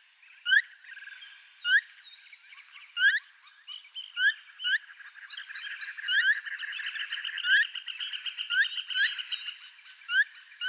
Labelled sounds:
Phainopepla (Phainopepla nitens)
- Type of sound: call